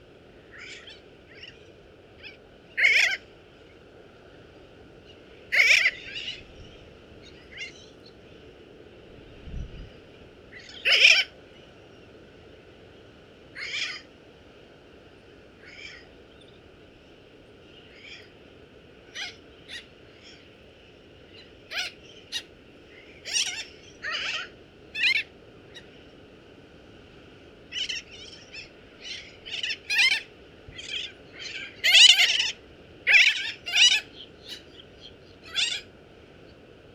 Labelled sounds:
Sooty Tern (Onychoprion fuscatus)
- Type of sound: flight call
- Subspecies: oahuensis
- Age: adult
- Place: Hikueru, Îles Tuamotu, Îles Tuamotu-Gambier, France
- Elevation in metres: -150
- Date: 2021-01-25 16:00